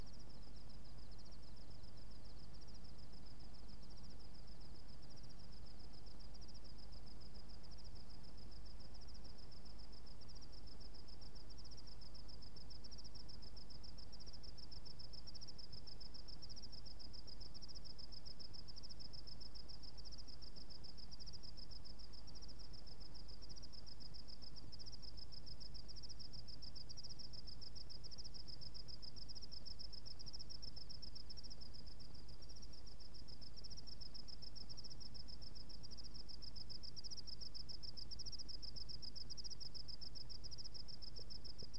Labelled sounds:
Oceanic field cricket (Teleogryllus oceanicus)
- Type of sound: calling song
- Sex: male
- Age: adult
- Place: Hawaii, Big Island, Hilo University Camp, United States
- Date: 1993-08-04
- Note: Filename: 0682_3te.wav; light: dark; tape no.: SO5/93; filter: cut below 500 Hz; kein direkter Beleg